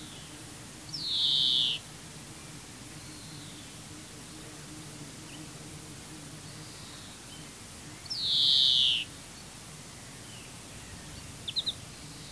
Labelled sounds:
European Greenfinch (Chloris chloris)
- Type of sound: song